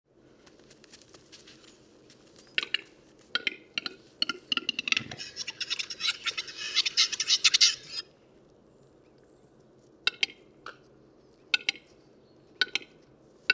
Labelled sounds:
Western Capercaillie (Tetrao urogallus)
- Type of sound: song
- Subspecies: urogallus
- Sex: male
- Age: adult
- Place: Gmina Giby (near Głęboki Bród), sejneński, Podlaskie, Poland
- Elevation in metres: 130
- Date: 2024-02-22 12:00